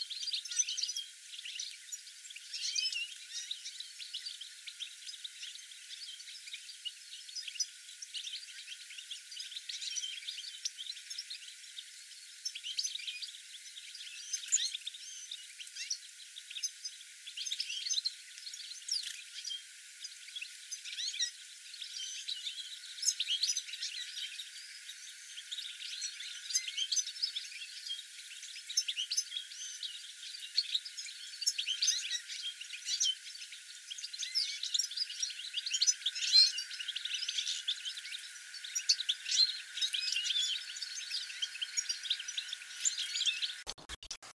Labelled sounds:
European Goldfinch (Carduelis carduelis)